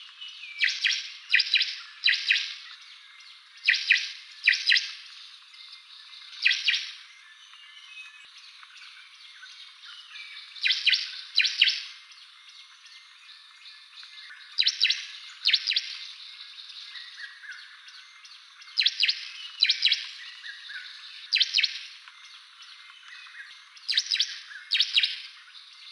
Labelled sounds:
Common Square-tailed Drongo (Dicrurus ludwigii)
- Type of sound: song
- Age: adult
- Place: Mutare, Manicaland Province, Zimbabwe
- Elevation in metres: 1600
- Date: 2019-12-10 05:30
- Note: Bird seen and heard calling from a clearing in the forest where it was hawking flying insects in mid summer